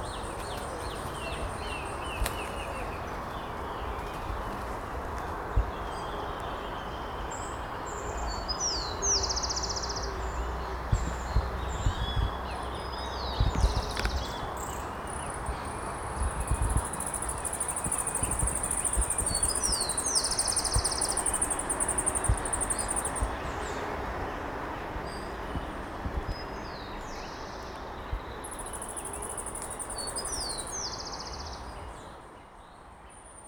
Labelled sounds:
Glittering-bellied Emerald (Chlorostilbon lucidus)